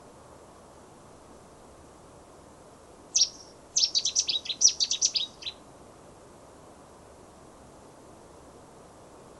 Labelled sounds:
Cetti's Warbler (Cettia cetti)
- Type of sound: song
- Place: Cahore Marsh, Ireland
- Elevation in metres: 0
- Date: 2022-04-22 19:00